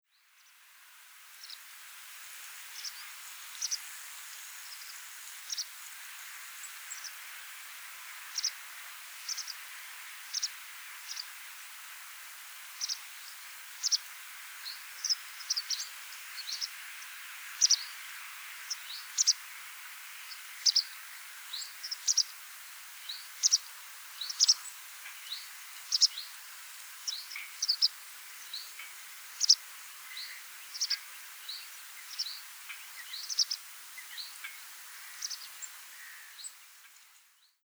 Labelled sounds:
White Wagtail (Motacilla alba)
- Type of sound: flight call
- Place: Naturpark Stromberg-Heuchelberg, Baden-Württemberg, Germany
- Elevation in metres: 220
- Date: 2014-10-18
- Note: Farmland, late morning